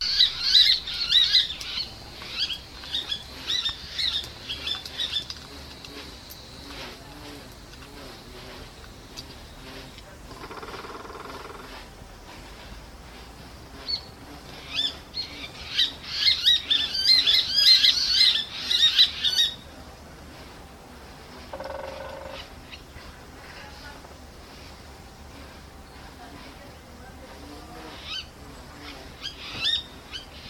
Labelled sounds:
Yellow-fronted Woodpecker (Melanerpes flavifrons)
- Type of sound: alarm call, drumming
- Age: adult
- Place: Pouso Redondo, Santa Catarina, Brazil
- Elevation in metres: 360
- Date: 2022-04-16 14:30
- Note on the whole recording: Estavam em um pomar de frutas - laranja e caqui